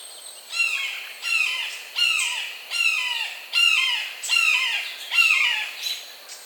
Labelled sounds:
Red-shouldered Hawk (Buteo lineatus)
- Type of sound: call
- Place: Hendrix Habitat - Fairview, Williamson County, Tennessee, United States
- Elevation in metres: 260
- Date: 2020-06-13 07:00
- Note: Automatically recorded using AudioMoth